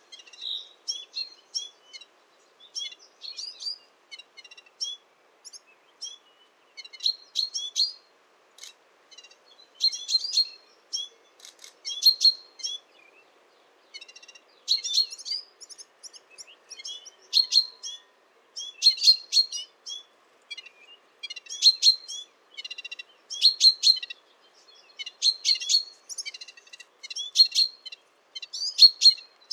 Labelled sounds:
Citril Finch (Carduelis citrinella)